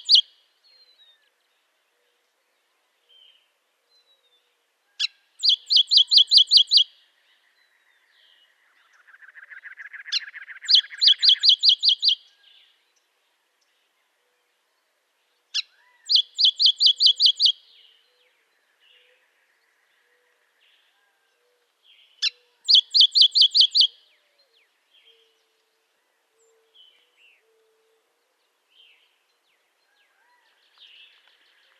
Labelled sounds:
Canyon Towhee (Melozone fusca)